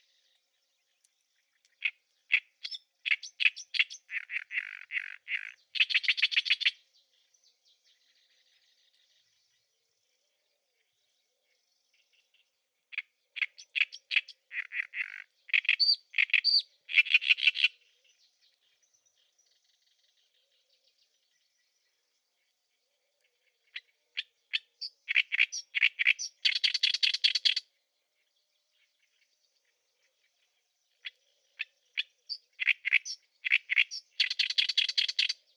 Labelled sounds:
Oriental Reed Warbler (Acrocephalus orientalis)
- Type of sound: song